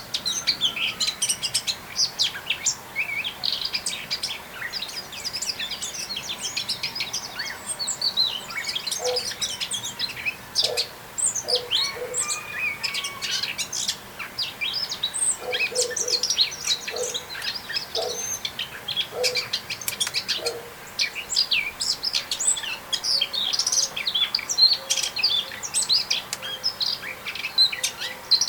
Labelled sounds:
Eurasian Blackcap (Sylvia atricapilla)